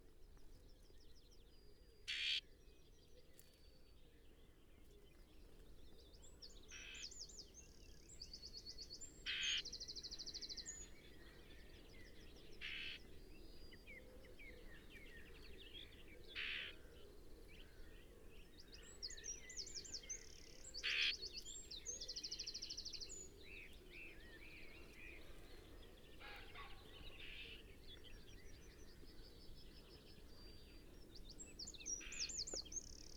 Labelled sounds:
Common Whitethroat (Curruca communis)
- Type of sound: call
- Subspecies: communis
- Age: adult
- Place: Ryedale District, (near Helperthorpe), North Yorkshire, England, United Kingdom
- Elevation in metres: 80
- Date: 2020-06-04 05:45